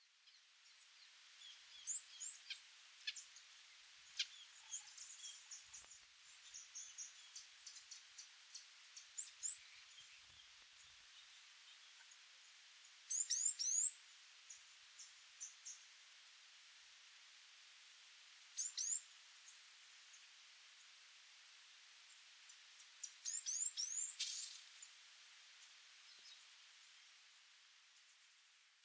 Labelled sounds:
Red-cheeked Cordon-bleu (Uraeginthus bengalus)
- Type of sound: call
- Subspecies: bengalus
- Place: Campement Kangaba, Koulikoro, Mali
- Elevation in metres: 400
- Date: 2016-01-10 09:00
- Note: Single bird calling. Gosling's Bunting flight calls ("chep") at start of recording